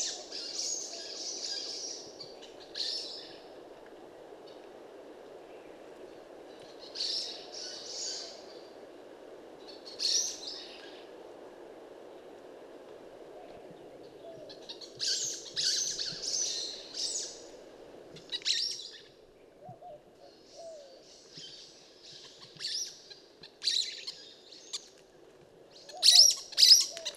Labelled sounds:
Sulphur-bellied Flycatcher (Myiodynastes luteiventris)
- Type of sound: call